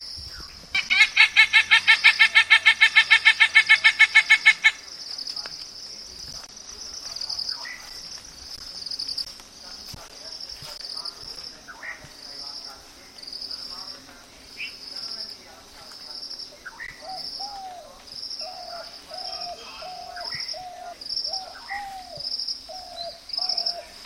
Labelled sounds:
Sri Lanka Grey Hornbill (Ocyceros gingalensis)
- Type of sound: call, song
- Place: Sigiriya forest, Sri Lanka
- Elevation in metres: 200
- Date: 2014-12-11 07:00